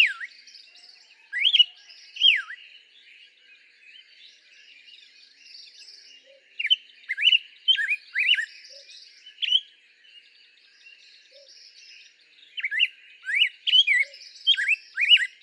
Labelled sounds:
Yellow Grosbeak (Pheucticus chrysopeplus)
- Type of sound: song